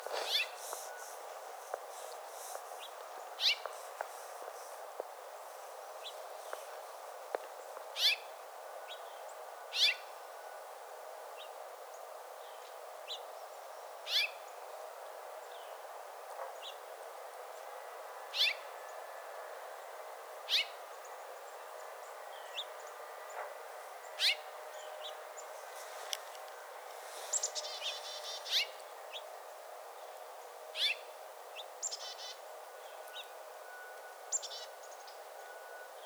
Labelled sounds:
House Finch (Haemorhous mexicanus)
- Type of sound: call
- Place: Sandy Hook, Monmouth Co., NJ, United States
- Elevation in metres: 0
- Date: 2022-12-02 08:00